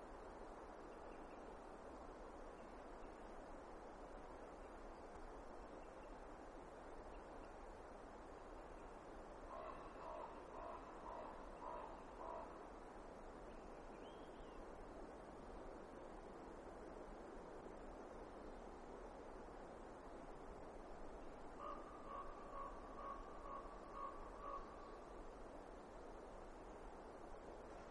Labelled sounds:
Northern Raven (Corvus corax)
- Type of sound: call